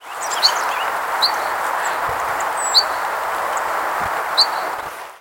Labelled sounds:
Long-tailed Rosefinch (Carpodacus sibiricus)
- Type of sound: call
- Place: West Daejeon, South Korea
- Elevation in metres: 60
- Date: 2013-03-02 08:11
- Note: Calling from willow bush by riverbank. Some filtering